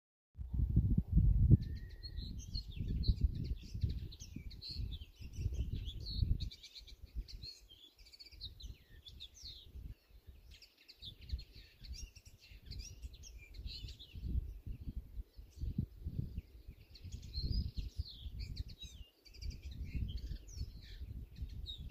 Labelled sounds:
Common Linnet (Linaria cannabina)
- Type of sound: song
- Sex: male
- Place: Casali del Manco, Provincia di Cosenza, Calabria, Italy
- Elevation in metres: 1400
- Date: 2020-02-24 16:30